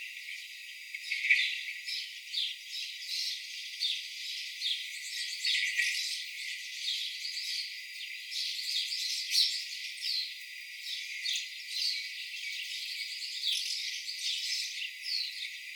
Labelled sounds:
Common House Martin (Delichon urbicum)